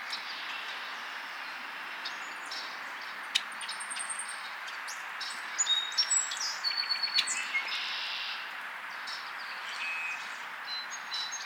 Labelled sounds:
Red-winged Blackbird (Agelaius phoeniceus)